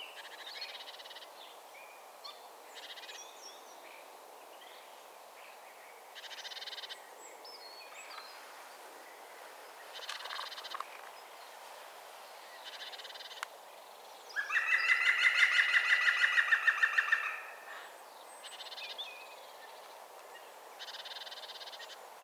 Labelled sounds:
European Green Woodpecker (Picus viridis)
- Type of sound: song